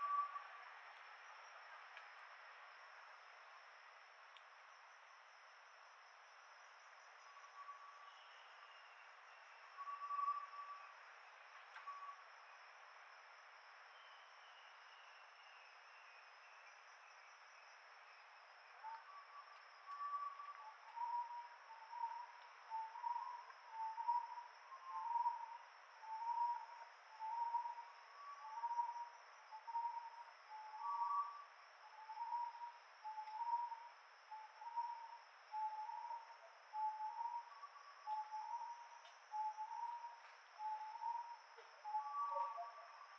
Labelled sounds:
Grey Tinamou (Tinamus tao)
- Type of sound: song